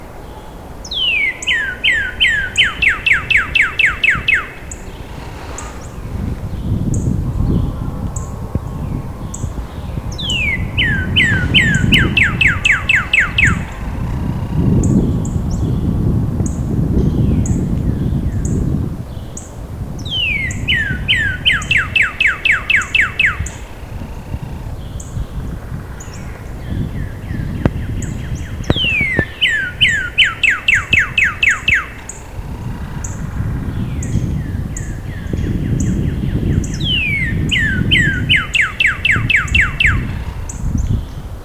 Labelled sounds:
Northern Cardinal (Cardinalis cardinalis)
- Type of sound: song
- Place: Michigan, Metro Beach Metropark, United States
- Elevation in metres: 175
- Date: 2007-02-21